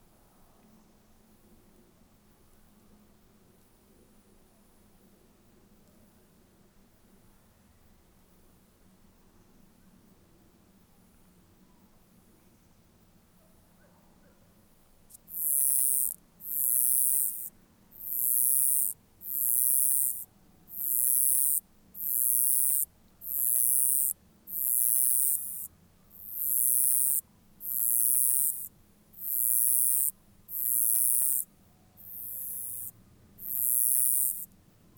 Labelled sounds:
Rough Saddle Bush-cricket (Uromenus rugosicollis)
- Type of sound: calling song